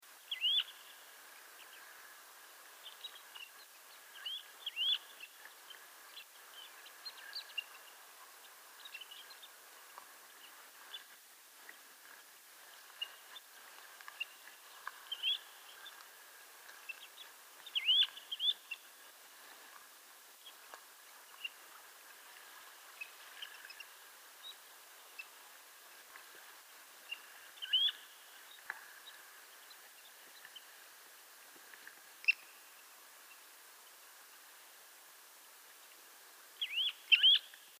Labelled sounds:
Semipalmated Plover (Charadrius semipalmatus)
- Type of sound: call
- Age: adult
- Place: Laguna San Ignacio, Baja California Sur, Mexico
- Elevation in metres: 0
- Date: 2021-04-23 18:32
- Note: migrant or wintering birds